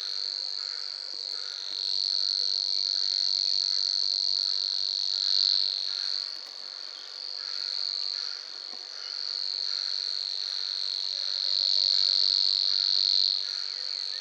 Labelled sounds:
Savi's Warbler (Locustella luscinioides)